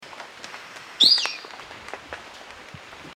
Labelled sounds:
Rose-collared Piha (Lipaugus streptophorus)
- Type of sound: call
- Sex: male
- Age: adult
- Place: Uiramutã, State of Roraima, Brazil
- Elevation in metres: 1600
- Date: 2019-12-18 07:00